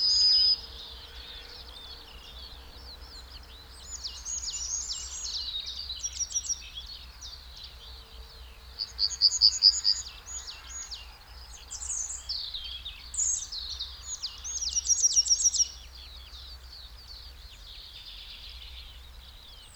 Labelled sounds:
Yellowhammer (Emberiza citrinella)